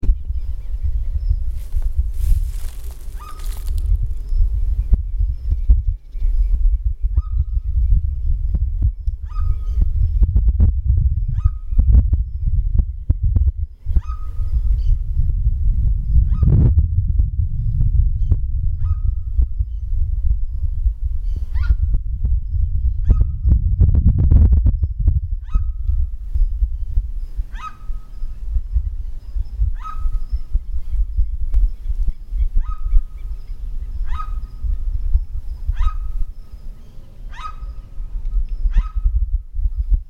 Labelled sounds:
Red-legged Seriema (Cariama cristata)
- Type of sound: call
- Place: Iporá, State of Goiás, Brazil
- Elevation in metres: 600
- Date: 2013-05-18 07:52
- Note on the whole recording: Specimens recorded in altered Cerrado Sensu Strictu vegetation. This record is to research of Mateus França de Souza, a master student from UEG-RENAC